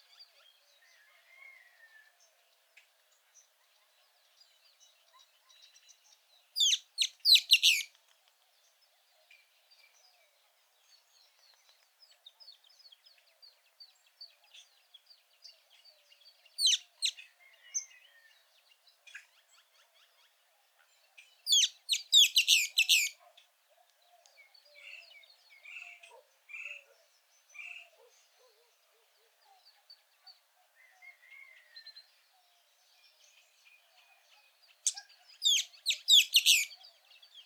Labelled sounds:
Social Flycatcher (Myiozetetes similis)
- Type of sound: call